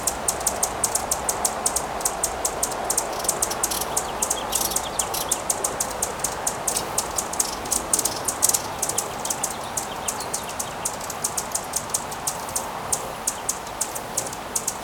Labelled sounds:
Anna's Hummingbird (Calypte anna)
- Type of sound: call